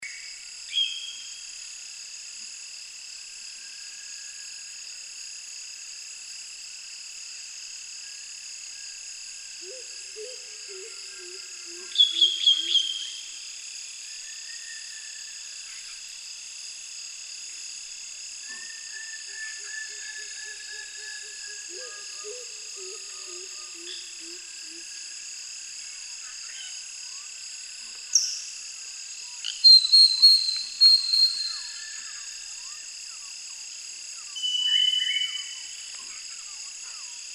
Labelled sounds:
Red-cheeked Parrot (Geoffroyus geoffroyi)
- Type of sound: call
- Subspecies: aruensis
- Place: Kiunga Km17 on road to Tabubil, Papua New Guinea
- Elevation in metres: 70
- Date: 2007-06-21 11:00